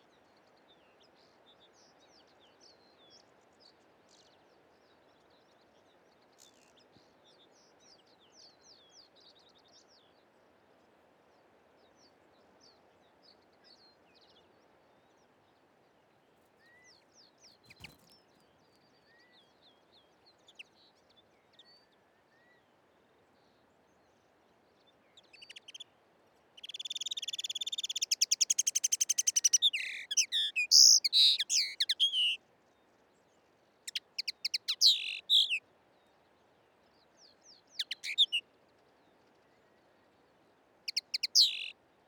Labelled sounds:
Common Linnet (Linaria cannabina)
- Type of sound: song